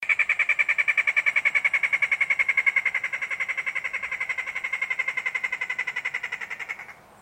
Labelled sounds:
Puerto Rican Lizard Cuckoo (Coccyzus vieilloti)
- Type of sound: song
- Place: Guánica State Forest, Guánica, Puerto Rico
- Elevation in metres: 190
- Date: 2016-03-12 16:00